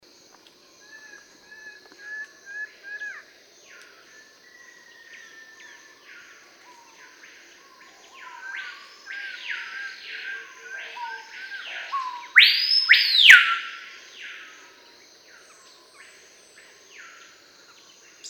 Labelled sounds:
Plain-winged Antshrike (Thamnophilus schistaceus)
- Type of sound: song
- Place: Serra dos Carajás. Águas Claras, Brazil
- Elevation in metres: 550
- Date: 2005-10-24 06:31